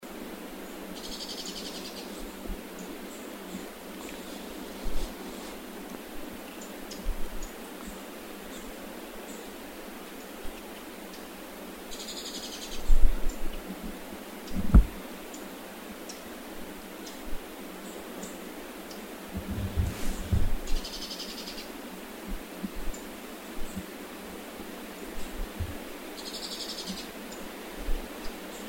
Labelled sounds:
Greenish Tyrannulet (Phyllomyias virescens)
- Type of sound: song
- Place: FLONA da Ipanema, Ipero, Brazil
- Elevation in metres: 550
- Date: 2011-05-18 10:00